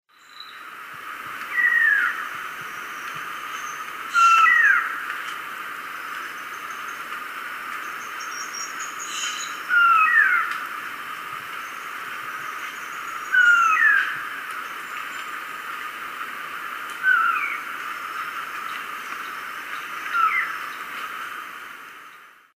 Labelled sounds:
Uniform Antshrike (Thamnophilus unicolor)
- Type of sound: call
- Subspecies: unicolor
- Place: Esmeraldas: Río Negro Chico, S of Alto Tambo, Ecuador
- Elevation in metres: 1100